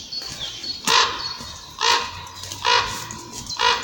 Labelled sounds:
Northern Raven (Corvus corax)
- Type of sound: alarm call, call
- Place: Gmina Krzemieniewo, leszczyński, wielkopolskie, Poland
- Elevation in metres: 80
- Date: 2019-04-06 11:00